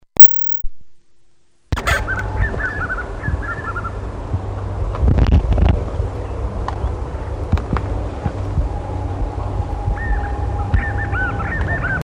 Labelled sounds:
White-eared Puffbird (Nystalus chacuru)
- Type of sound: song
- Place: Road to Andahuaylas, below Abancay, Peru
- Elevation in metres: 2135
- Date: 2007-12-08 06:28